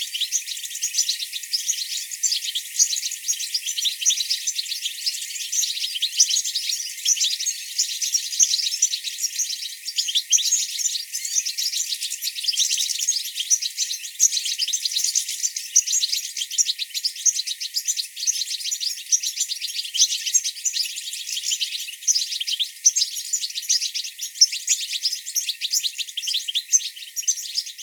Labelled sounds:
European Goldfinch (Carduelis carduelis)
- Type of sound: call